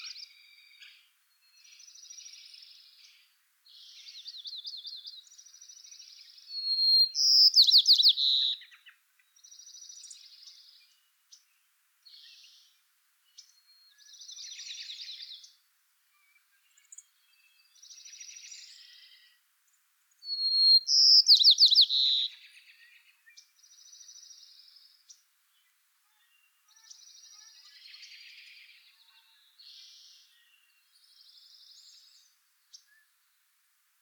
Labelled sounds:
White-crowned Sparrow (Zonotrichia leucophrys)
- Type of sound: song